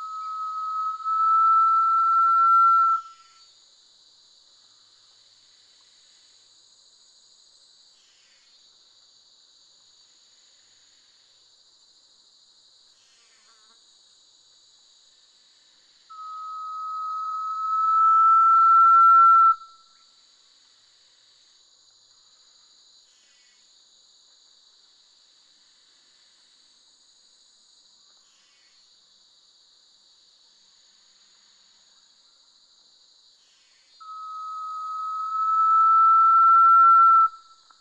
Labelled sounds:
Black-crowned Pitta (Erythropitta ussheri)
- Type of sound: song